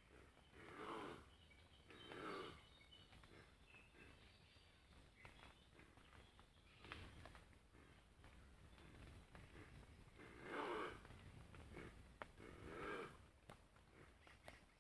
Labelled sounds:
Horned Guan (Oreophasis derbianus)
- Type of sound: alarm call